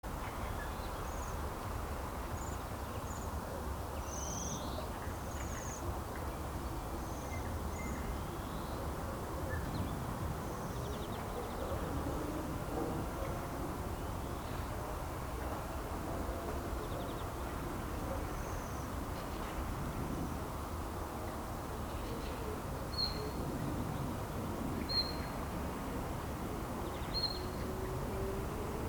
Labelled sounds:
Bohemian Waxwing (Bombycilla garrulus)
- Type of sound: song
- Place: Viktoriya, gorod Cheboksary, Chuvashia, Russian Federation
- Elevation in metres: 120
- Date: 2018-05-08 19:00